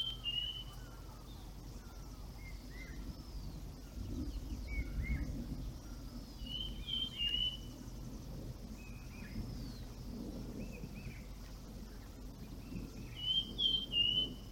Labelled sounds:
Rusty-fronted Barwing (Actinodura egertoni)
- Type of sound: call